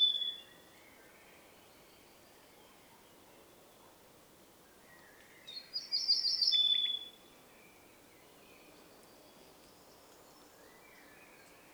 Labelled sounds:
Ortolan Bunting (Emberiza hortulana)
- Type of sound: song